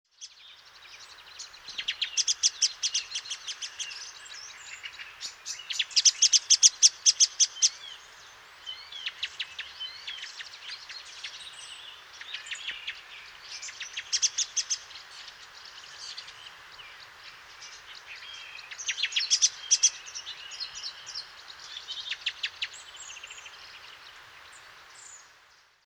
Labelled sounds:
Song Thrush (Turdus philomelos)
- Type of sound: alarm call
- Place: Grimault, Yonne, Burgandy, France
- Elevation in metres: 190
- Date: 2006-04-03